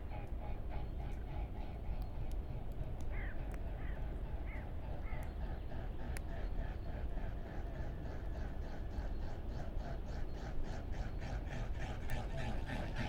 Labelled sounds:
Mute Swan (Cygnus olor)
- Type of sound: Wingbeats